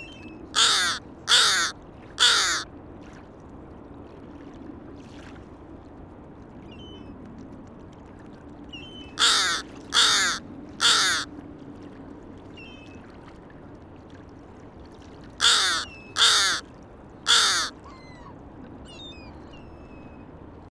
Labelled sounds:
American Crow (Corvus brachyrhynchos)
- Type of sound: call